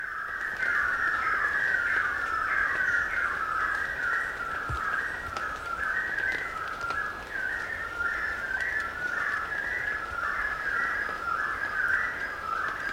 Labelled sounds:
Chestnut Wood Quail (Odontophorus hyperythrus)